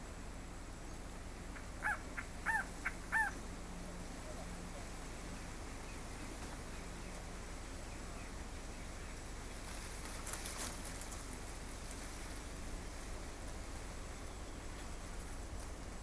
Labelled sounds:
Rio Branco Antbird (Cercomacra carbonaria)
- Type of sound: song
- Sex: male
- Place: right bank of Rio Uraricuera just south of RR-319 ferry crossing, Roraima, Brazil
- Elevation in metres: 70
- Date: 2013-02-03 06:50
- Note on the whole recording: Distance to mic. 4m. Song of male after playback of song. Some wind and distant boat noise